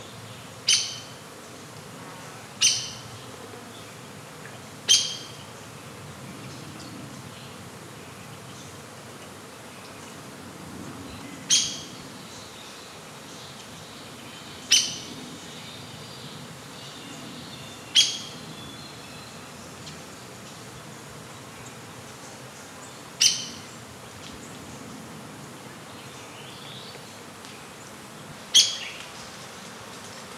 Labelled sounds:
Arizona Woodpecker (Leuconotopicus arizonae)
- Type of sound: call
- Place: Cerro de San Juan, Nayarit, Mexico
- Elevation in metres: 1000
- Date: 2002-03-30 12:00
- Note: ID certainty 100%. (Archiv. tape 144 side A track 49 seq. A)